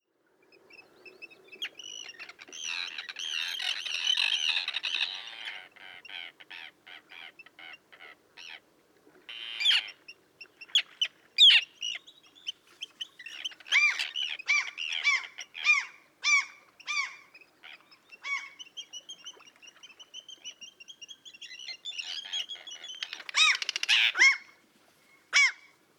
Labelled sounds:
Arctic Tern (Sterna paradisaea)
- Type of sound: alarm call, call, flight call
- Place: Holm, Øksnes, Nordland, Norway
- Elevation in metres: 0
- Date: 2021-06-12 16:20
- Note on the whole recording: Small breeding colony. Agressive behaviour towards Common gull